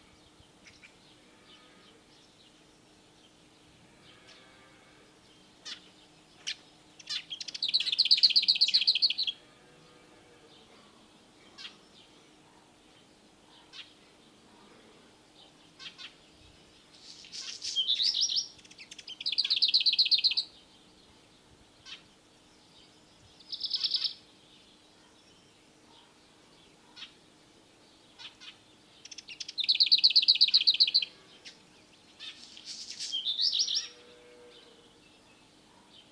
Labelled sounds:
Lesser Whitethroat (Curruca curruca)
- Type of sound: song